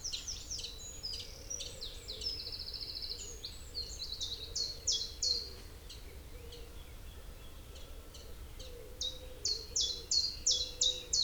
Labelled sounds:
Common Chiffchaff (Phylloscopus collybita)
- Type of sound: song